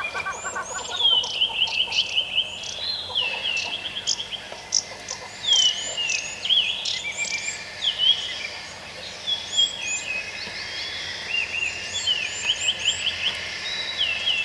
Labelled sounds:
Bearded Scrub Robin (Cercotrichas quadrivirgata)
- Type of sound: song